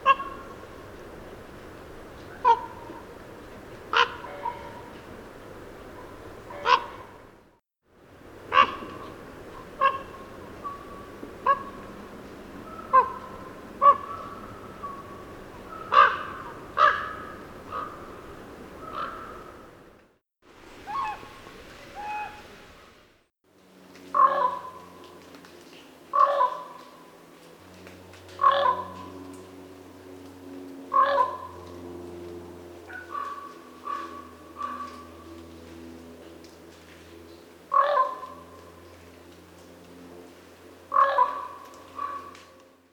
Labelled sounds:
Northern Raven (Corvus corax)
- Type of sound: call